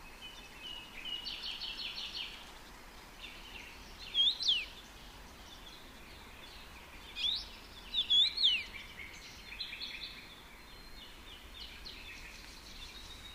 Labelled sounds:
Common Rosefinch (Carpodacus erythrinus)
- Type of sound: song and call